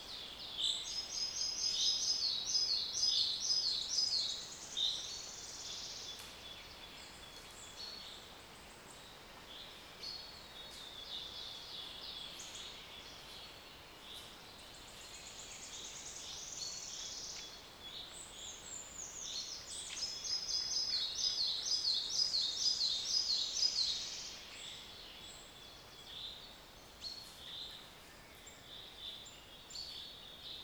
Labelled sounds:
Red-breasted Flycatcher (Ficedula parva)
- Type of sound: song